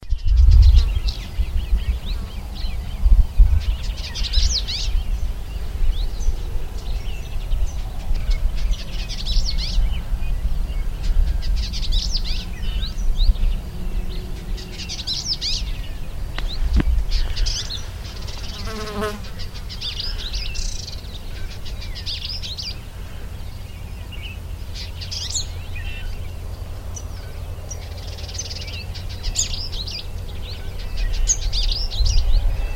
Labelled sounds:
Village Indigobird (Vidua chalybeata)
- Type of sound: song
- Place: Camdeboo National Park (near Graaff-Reinet), Western District, Eastern Cape, South Africa
- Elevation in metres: 800
- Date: 2015-03-31 07:30